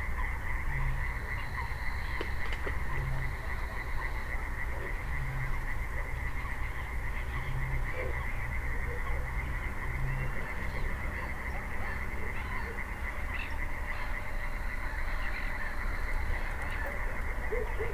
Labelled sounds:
Eurasian Bittern (Botaurus stellaris)
- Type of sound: song